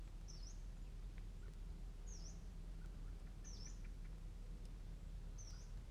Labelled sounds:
Yellow-browed Warbler (Phylloscopus inornatus)
- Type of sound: call
- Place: Gävle Municipality, Gävleborgs län, Sweden
- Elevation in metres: 10
- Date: 2022-09-25 14:00